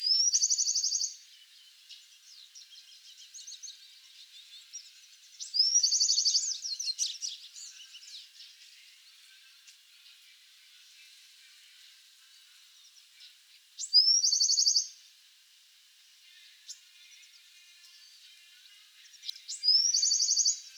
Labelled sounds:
Bewick's Wren (Thryomanes bewickii)
- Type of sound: song
- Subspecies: mexicanus
- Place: Mexico City, Federal District, laguna de San Gregorio Atpulco, Mexico
- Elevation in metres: 2200
- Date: 2019-06-01 09:30
- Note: Wildtronics mono amplified TAscam Dr05 Musique in BG